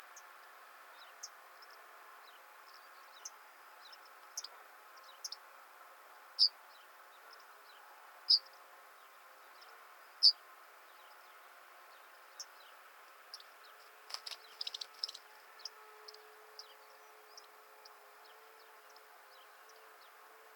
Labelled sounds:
Yellowhammer (Emberiza citrinella)
- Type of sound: alarm call, call, various calls
- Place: Grande-Rivière Château, Jura, Bourgogne-Franche-Comté, France
- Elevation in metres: 1100
- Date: 2021-04-10 07:00